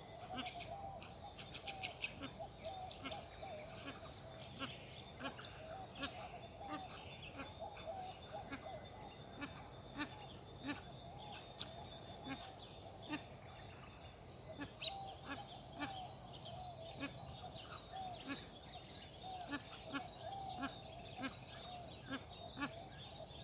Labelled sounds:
Raja Shelduck (Radjah radjah)